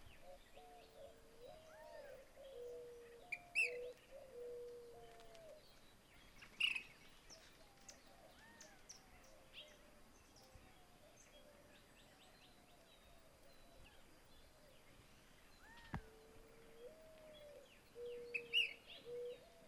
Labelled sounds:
Ash-throated Flycatcher (Myiarchus cinerascens)
- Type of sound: call